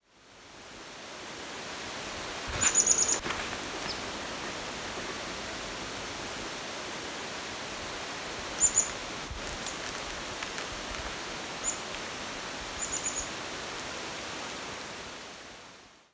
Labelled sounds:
Bridled Titmouse (Baeolophus wollweberi)
- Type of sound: call
- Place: Patagonia Lake SP, Santa Cruz Co., Arizona, United States
- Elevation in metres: 1200
- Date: 2021-01-15 9:46